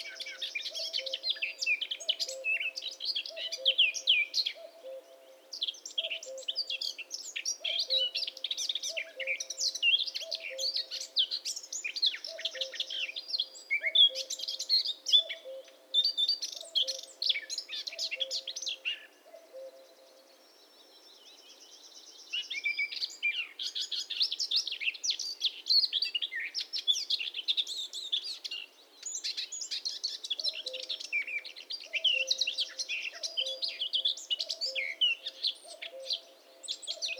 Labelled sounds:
Eurasian Blackcap (Sylvia atricapilla)
- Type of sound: song